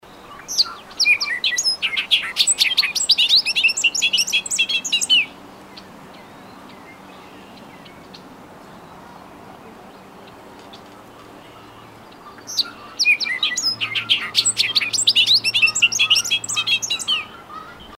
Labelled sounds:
Bobolink (Dolichonyx oryzivorus)
- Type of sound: song
- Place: Standifer Gap Marsh, Chattanooga, Tennessee, United States
- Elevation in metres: 700
- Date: 2012-04-22
- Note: Two males seen, one singing from willows next to the marsh